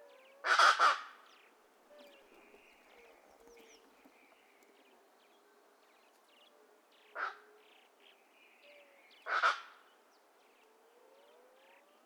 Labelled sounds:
Chaco Chachalaca (Ortalis canicollis)